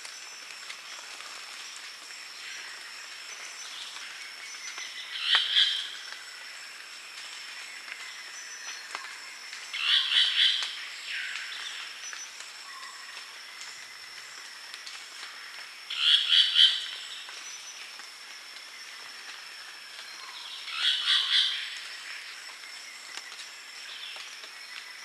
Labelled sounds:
Pernambuco Foliage-gleaner (Automolus lammi)
- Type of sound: song